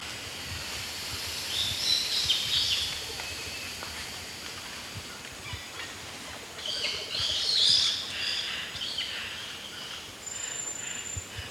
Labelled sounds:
White-bellied Parrot (Pionites leucogaster)
- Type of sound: call
- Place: Rio Cristalino Jungle Lodge, Mato Grosso, Brazil
- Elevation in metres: 200
- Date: 2005-07-23 09:00
- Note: ID certainty 90%. (Archiv. tape 373 side B track 27 seq. B)